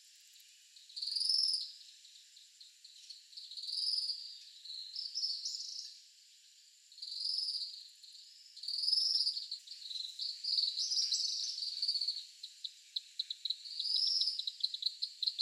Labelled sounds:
Tropical Kingbird (Tyrannus melancholicus)
- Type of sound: vesper calling